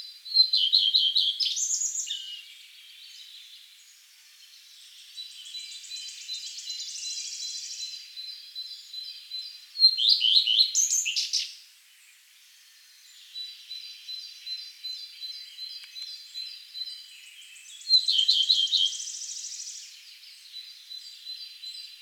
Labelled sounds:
Common Redstart (Phoenicurus phoenicurus)
- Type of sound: song